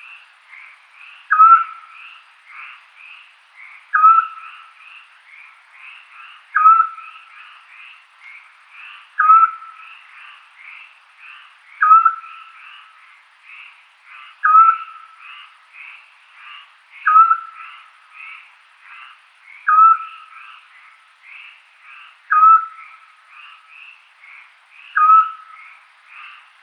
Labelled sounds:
Eurasian Scops Owl (Otus scops)
- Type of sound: song